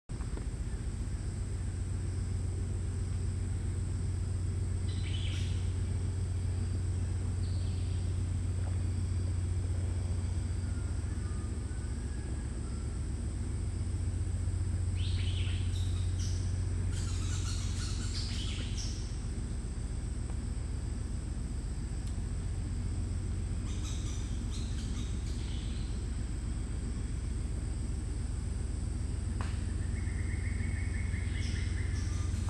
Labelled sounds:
Streaked Flycatcher (Myiodynastes maculatus)
- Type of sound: call, song
- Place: Remire-Montjoly, Matoury, Arrondissement de Cayenne, French Guiana
- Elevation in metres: 30
- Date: 2020-06-14 07:00